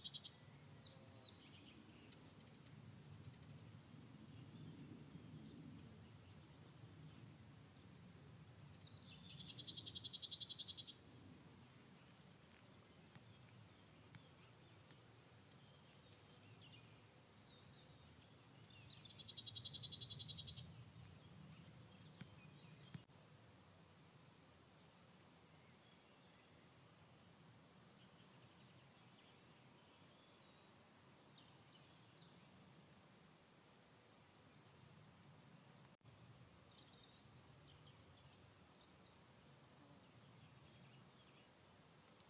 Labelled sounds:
Cirl Bunting (Emberiza cirlus)